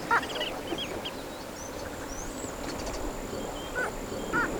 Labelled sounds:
Squacco Heron (Ardeola ralloides)
- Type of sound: call
- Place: Kilombero river (sailing on the river), near Ifakara bridge, Ulanga, Morogoro Region, Tanzania
- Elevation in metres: 245
- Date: 2019-06-30 11:03